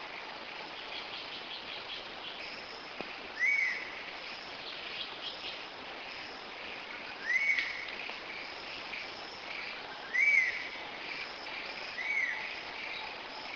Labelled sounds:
Black Hawk-Eagle (Spizaetus tyrannus)
- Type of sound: song